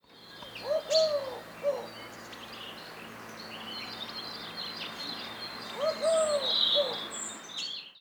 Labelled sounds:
Eurasian Collared Dove (Streptopelia decaocto)
- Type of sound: song
- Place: Vaour, Tarn, Occitanie, France
- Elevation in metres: 420
- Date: 2017-03-11 11:00
- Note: High-pass filtered (300Hz, 6dB)